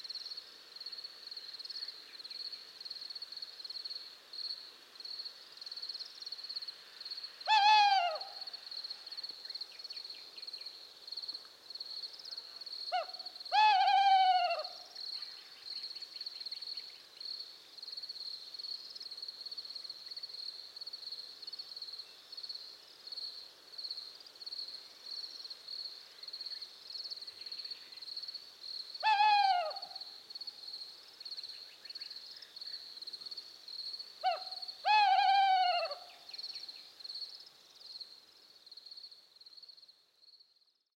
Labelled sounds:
Tawny Owl (Strix aluco)
- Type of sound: song